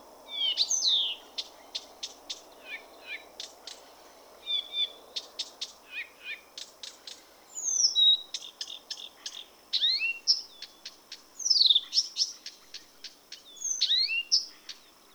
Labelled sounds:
Blyth's Reed Warbler (Acrocephalus dumetorum)